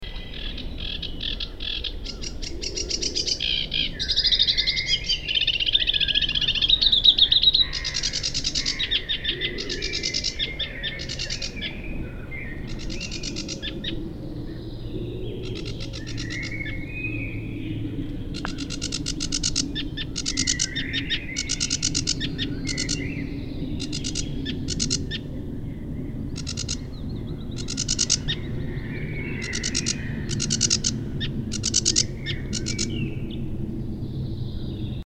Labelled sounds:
Sedge Warbler (Acrocephalus schoenobaenus)
- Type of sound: song
- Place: Årike fyris (near Uppsala), Uppsala, Uppsala län, Sweden
- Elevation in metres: 0
- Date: 2019-06-01 06:15